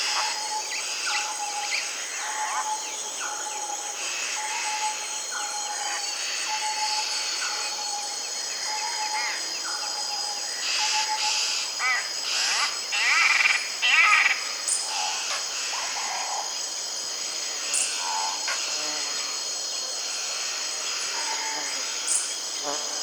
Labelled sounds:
Broad-billed Roller (Eurystomus glaucurus)
- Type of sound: call